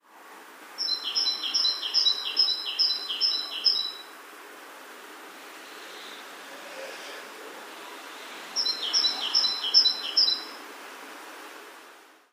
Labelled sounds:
Great Tit (Parus major)
- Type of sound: song
- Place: Villeurbanne, Rhône, Auvergne-Rhône-Alpes, France
- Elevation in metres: 180
- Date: 2016-10-05 11:00